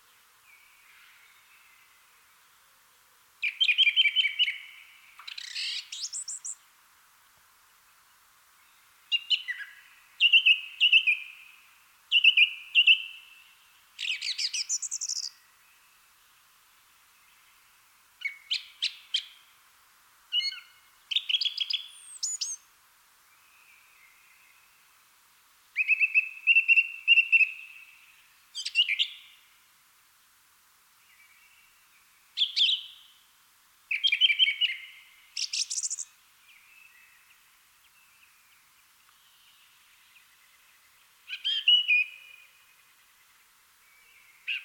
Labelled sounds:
Song Thrush (Turdus philomelos)
- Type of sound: song